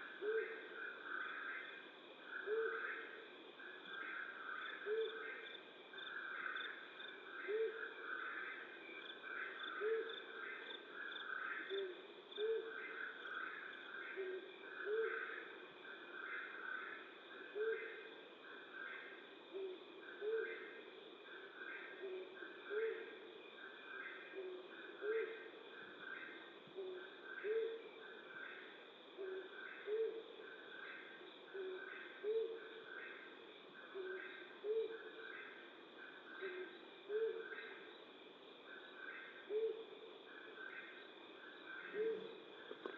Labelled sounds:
Flammulated Owl (Psiloscops flammeolus)
- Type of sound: song